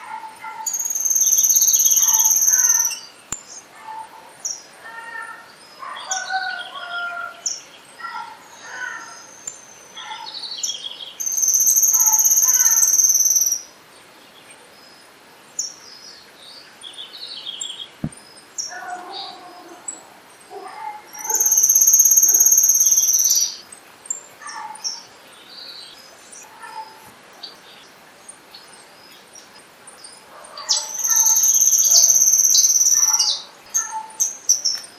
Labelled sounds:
White-wedged Piculet (Picumnus albosquamatus)